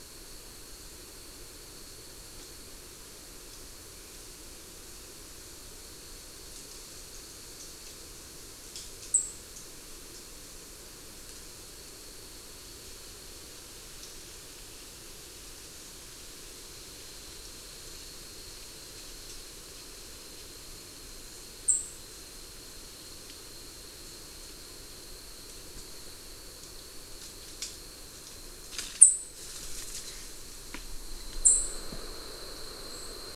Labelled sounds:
Siberian Thrush (Geokichla sibirica)